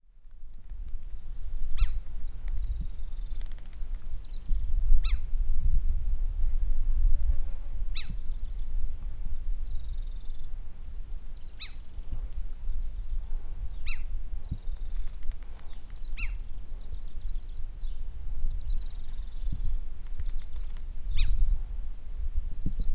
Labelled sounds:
Little Owl (Athene noctua)
- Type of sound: call
- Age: adult
- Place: Al Wajh, Tabuk Province, Saudi Arabia
- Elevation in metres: 60
- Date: 2023-05-05 08:00
- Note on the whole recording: One bird calling from steep slope above wadi; at least one other in area